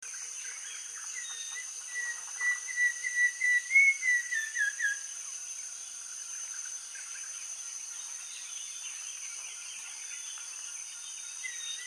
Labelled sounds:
Kemp's Longbill (Macrosphenus kempi)
- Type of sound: song
- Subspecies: kempi
- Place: Aboabo, Ghana
- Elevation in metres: 100
- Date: 2010-04-10